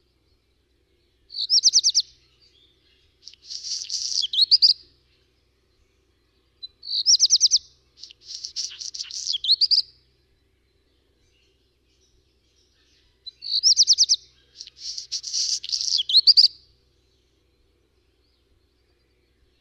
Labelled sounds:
Black Redstart (Phoenicurus ochruros)
- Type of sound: song